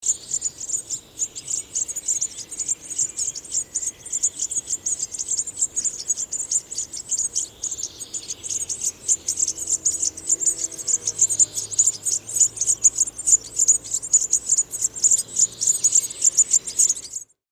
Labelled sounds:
European Goldfinch (Carduelis carduelis)
- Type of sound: call, hatchling or nestling
- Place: Stange, Innlandet, Norway
- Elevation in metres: 150
- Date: 2021-05-19 13:16